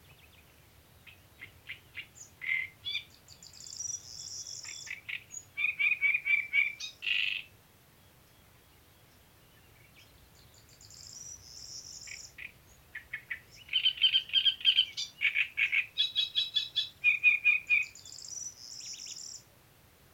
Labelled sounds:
Great Reed Warbler (Acrocephalus arundinaceus)
- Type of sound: song
- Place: Vermiosa, Figueira de Castelo Rodrigo, Guarda, Portugal
- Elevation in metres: 600
- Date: 2019-04-21 06:30